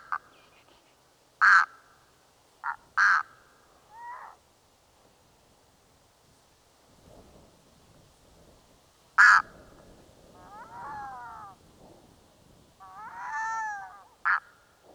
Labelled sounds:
Red-throated Loon (Gavia stellata)